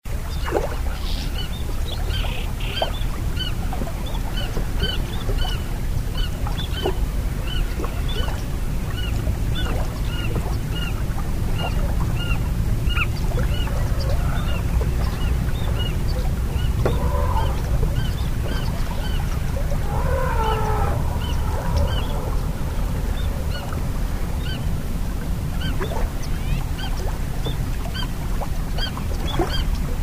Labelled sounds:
African Skimmer (Rynchops flavirostris)
- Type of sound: flight call
- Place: South Luangwa National Park Wamilombe, Zambia
- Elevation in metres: 510
- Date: 2007-07-16